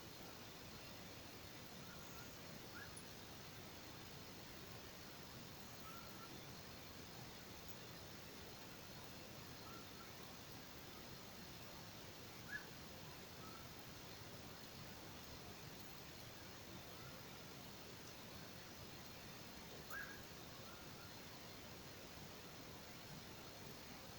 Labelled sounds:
Black-crowned Night Heron (Nycticorax nycticorax)
- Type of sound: nocturnal flight call
- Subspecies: nycticorax
- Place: Cuenca Alta del Manzanares (near Soto del Real), Madrid, Comunidad de Madrid, Spain
- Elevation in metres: 950
- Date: 2020-04-30 04:00
- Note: Grabación realizada durante la noche (NocMig) En urbanización con zonas ajardinadas y colindante con pastizales en localidad aledaña a la Sierra de Guadarrama. No se alteró el audio de forma significativa